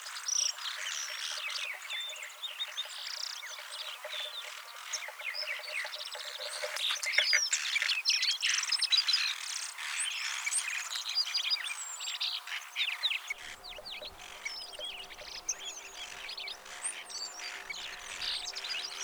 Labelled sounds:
Lark Sparrow (Chondestes grammacus)
- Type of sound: song